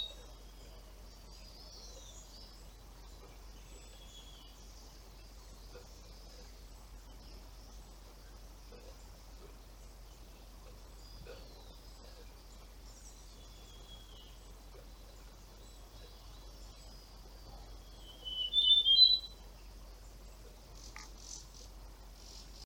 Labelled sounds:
White-tailed Robin (Myiomela leucura)